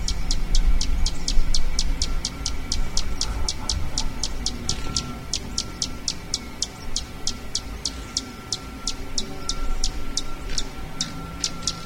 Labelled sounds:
Steely-vented Hummingbird (Saucerottia saucerottei)
- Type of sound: song